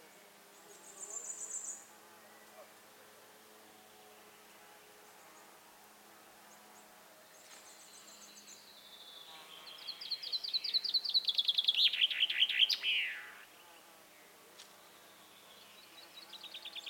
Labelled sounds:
Common Chaffinch (Fringilla coelebs)
- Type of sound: song